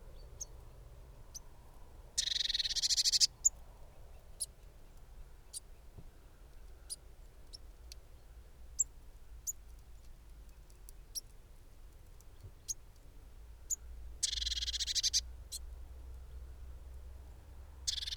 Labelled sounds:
Eurasian Blue Tit (Cyanistes caeruleus)
- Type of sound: call